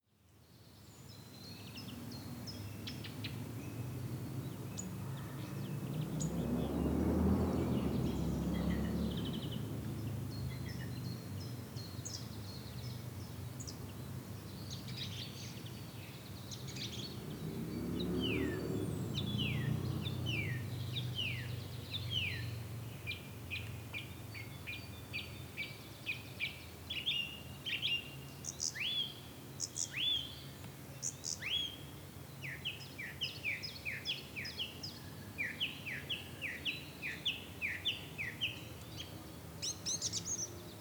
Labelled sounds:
Song Thrush (Turdus philomelos)
- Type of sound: song
- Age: adult
- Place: Naturpark Stromberg-Heuchelberg, Baden-Württemberg, Germany
- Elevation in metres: 400
- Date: 2020-03-27 17:11
- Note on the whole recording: Unattended recording from frequently used forest track in mixed forest. High-pass filter 75 Hz 48 dB , 400 Hz 6 dB, Volume +5 dB. Equipment: Sony PCM-D100. Extract of XC555709. Not exact location due to conservation. Under the wings of Northern Goshawk - Soundscapes